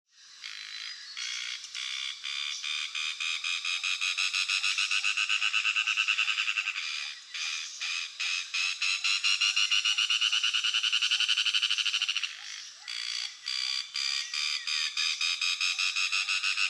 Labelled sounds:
Fire-tufted Barbet (Psilopogon pyrolophus)
- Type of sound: song
- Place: Old road area. Fraser's Hill (Bukit Fraser), Pahang, Malaysia
- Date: 2014-05-25 17:30